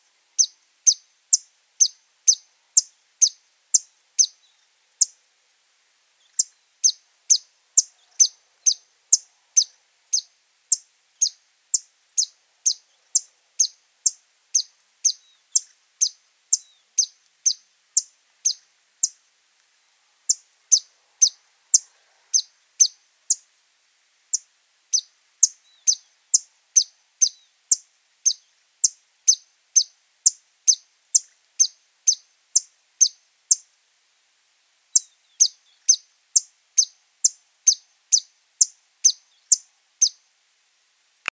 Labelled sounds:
White-vented Violetear (Colibri serrirostris)
- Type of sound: song